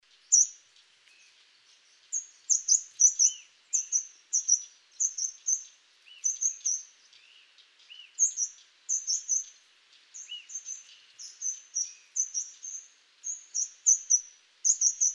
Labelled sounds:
Thorn-tailed Rayadito (Aphrastura spinicauda)
- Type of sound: call
- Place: Reserva Nacional Altos de Lircay, VII Región, Chile
- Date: 2018-12-01 07:00